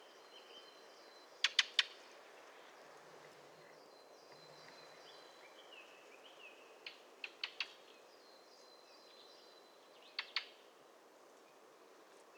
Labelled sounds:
Ring Ouzel (Turdus torquatus)
- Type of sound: alarm call
- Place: Bellefontaine, Jura, Bourgogne-Franche-Comté, France
- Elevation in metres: 1300
- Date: 2021-04-19 06:30